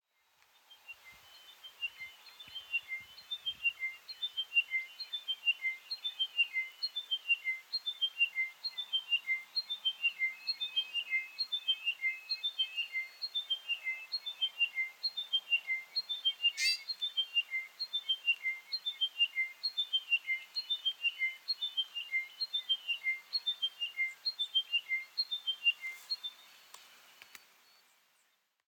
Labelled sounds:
Chiming Wedgebill (Psophodes occidentalis)
- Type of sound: song
- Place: Petermann, MacDonnell Region, Northern Territory, Australia
- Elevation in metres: 500
- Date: 2023-08-16 08:30